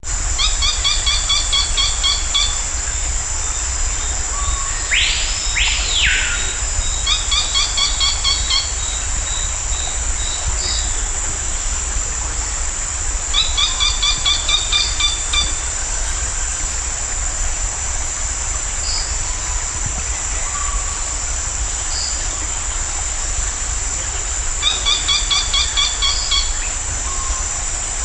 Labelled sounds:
Rufous Twistwing (Cnipodectes superrufus)
- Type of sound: call?
- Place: Kinteroni, Atalaya, Ucayali, Peru
- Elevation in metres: 650
- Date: 2010-01-23 16:20
- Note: Mystery #: 1183. After playpack of his same song. Bird not seen. In a quebrada with bamboo